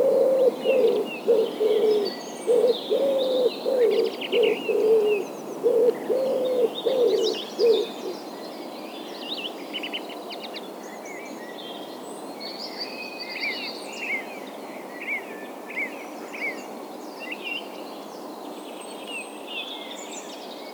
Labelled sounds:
Common Wood Pigeon (Columba palumbus)
- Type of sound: song